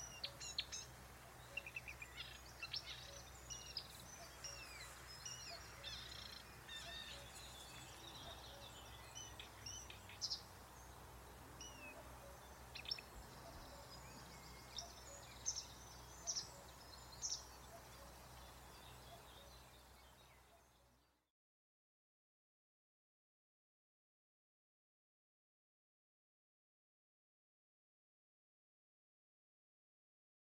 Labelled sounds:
Marsh Warbler (Acrocephalus palustris)